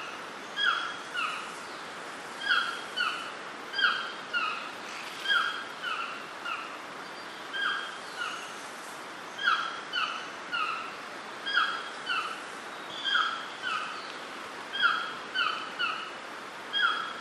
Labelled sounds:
Yellow-throated Toucan (Ramphastos ambiguus)
- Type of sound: song